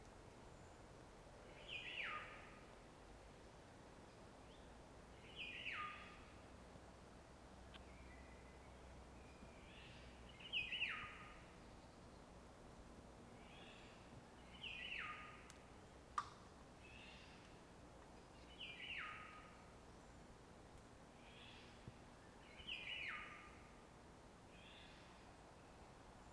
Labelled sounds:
Eurasian Golden Oriole (Oriolus oriolus)
- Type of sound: song
- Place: Gmina Osieczna (near Osieczna), leszczyński, Wielkopolskie, Poland
- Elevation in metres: 100
- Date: 2021-07-20 19:31
- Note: Small coniferous forest. Recorder Zoom H1n. No edit. The same location and the same bird as on XC669428